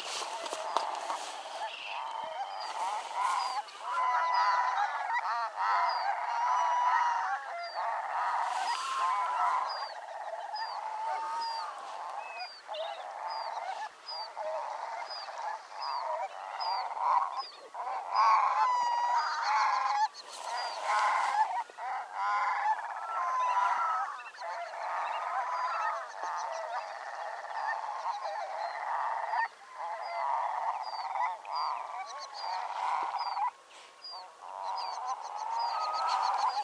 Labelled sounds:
Red-throated Loon (Gavia stellata)